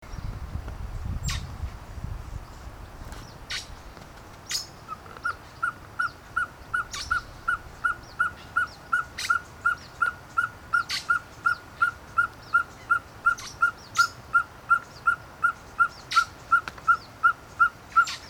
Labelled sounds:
Ferruginous Pygmy Owl (Glaucidium brasilianum)
- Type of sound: song
- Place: El Tizatillo, near Tegucigalpa, Honduras
- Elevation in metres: 1300
- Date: 2017-11-12 08:30